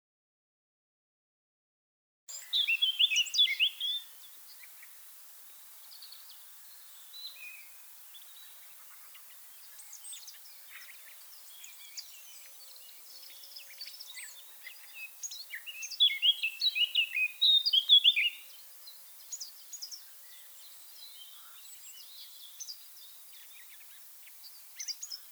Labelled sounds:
Eurasian Blackcap (Sylvia atricapilla)
- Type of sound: song
- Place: Moorwäldchen Oberhausen, near Landsberg am Lech, Oberbayern, Bayern, Germany
- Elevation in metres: 650
- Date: 2019-03-29 17:03